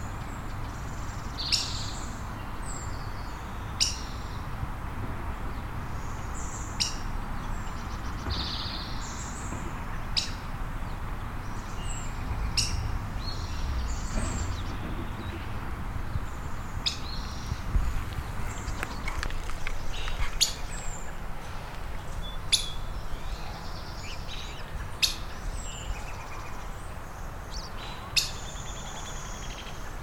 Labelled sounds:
Black-headed Grosbeak (Pheucticus melanocephalus)
- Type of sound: call